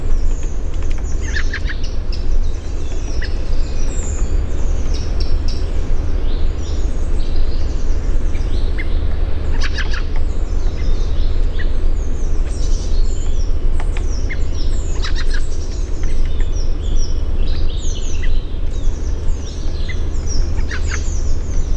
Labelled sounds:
Fieldfare (Turdus pilaris)
- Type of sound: alarm call, call
- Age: adult
- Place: Great Britain (near Trimpley), Worcestershire, England, United Kingdom
- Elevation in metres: 60
- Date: 2024-02-03 09:00
- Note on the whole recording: Single bird alarm calling from tall mature Ash, a pair of Great Spotted Woodpecker feeding below